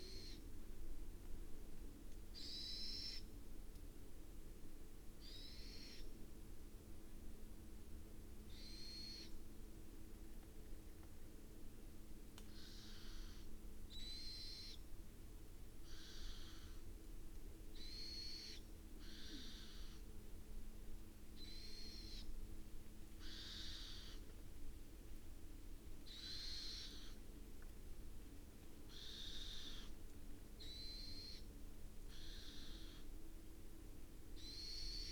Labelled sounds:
Little Owl (Athene noctua)
- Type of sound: call